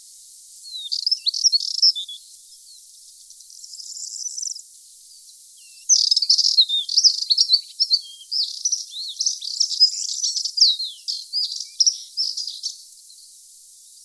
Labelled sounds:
Spectacled Warbler (Curruca conspicillata)
- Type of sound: song
- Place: Ferrandina, Provincia di Matera, Basilicata, Italy
- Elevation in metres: 110
- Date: 2016-06-02 07:30